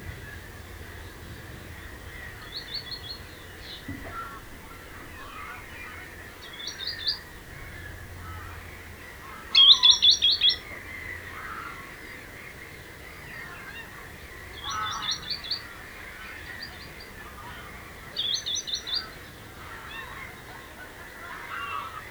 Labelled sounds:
Green Sandpiper (Tringa ochropus)
- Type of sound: flight call
- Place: Hjälstaviken, Husby-Sjutolft, Uppland, Sweden
- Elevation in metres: 0
- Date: 2023-06-05 20:30
- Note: Flying past